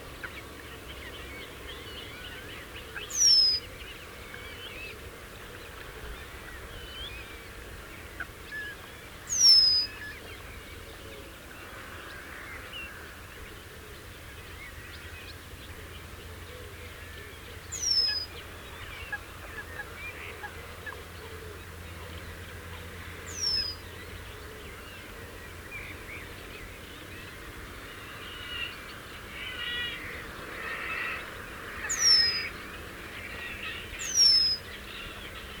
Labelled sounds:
Eurasian Penduline Tit (Remiz pendulinus)
- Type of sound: song